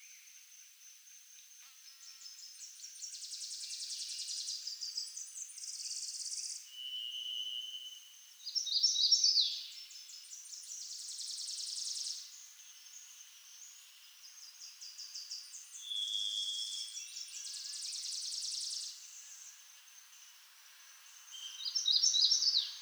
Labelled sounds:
Magnolia Warbler (Setophaga magnolia)
- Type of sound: song